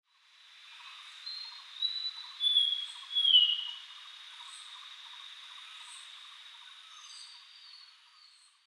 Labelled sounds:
Black-winged Cuckooshrike (Lalage melaschistos)
- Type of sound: song
- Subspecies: avensis
- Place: Nam Kat Yorla Pa (waterfall road), Oudomxay, Laos
- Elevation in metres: 900
- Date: 2023-04-01 09:50